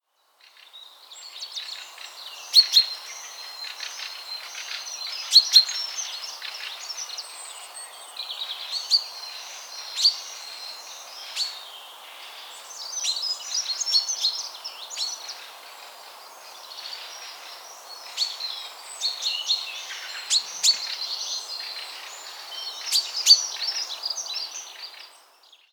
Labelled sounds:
Common Chaffinch (Fringilla coelebs)
- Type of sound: call
- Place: Levanger, Levanger, Nord-Trøndelag, Norway
- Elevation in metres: 20
- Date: 2015-04-27 10:30